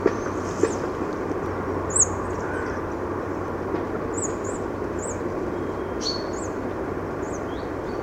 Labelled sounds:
Hawfinch (Coccothraustes coccothraustes)
- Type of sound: call
- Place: Parc de l'Oisilliere (near Château-Gontier-sur-Mayenne), Mayenne, Pays de la Loire, France
- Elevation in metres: 40
- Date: 2021-11-26 09:00